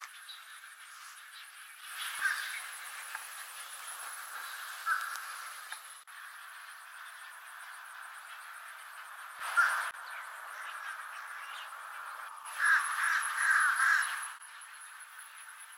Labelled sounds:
Fish Crow (Corvus ossifragus)
- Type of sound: call
- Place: Trenton, Gibson County, Tennessee, United States
- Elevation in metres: 80
- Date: 2014-07-12 02:30
- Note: Recording modified to reduce background vehicles driving by, and enhance frequency of the bird's call. Bird located in cypress swamp area near heronry with nesting Great Egrets, Great Blue Herons, and rare for area Anhinga